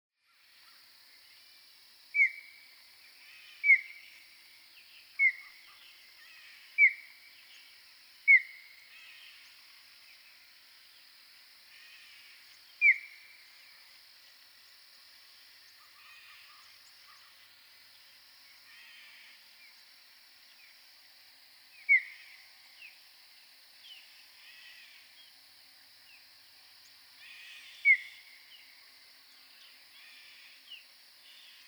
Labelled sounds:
Western Osprey (Pandion haliaetus)
- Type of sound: call
- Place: Eco Pond, Flamingo, Everglades National Park, Florida, United States
- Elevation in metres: 0
- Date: 2014-01-26 09:26
- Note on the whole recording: first perched out of sight, then at 1:09 it makes short flight to nest and calls on nest